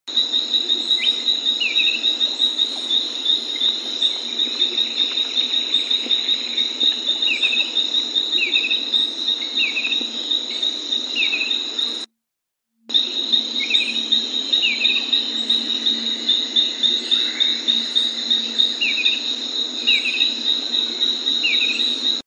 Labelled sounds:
Slender-footed Tyrannulet (Zimmerius gracilipes)
- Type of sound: Dawn song
- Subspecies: gilvus
- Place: Sajta, Cochabamba, Bolivia
- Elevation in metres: 250
- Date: 1996-09-10 6:08